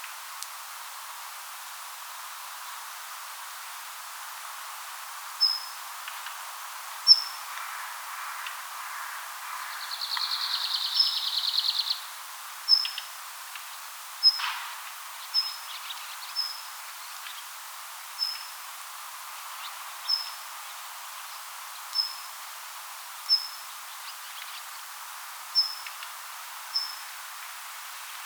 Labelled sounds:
Daurian Redstart (Phoenicurus auroreus)
- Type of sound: call